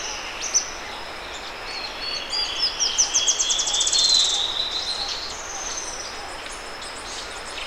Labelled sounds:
Ash-winged Antwren (Euchrepomis spodioptila)
- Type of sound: song
- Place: Lower escalera, Bolivar, Venezuela
- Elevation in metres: 200
- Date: 2002-08-02 08:30
- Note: ID certainty 100%. (Archiv. tape 158 side A track 26 seq. B)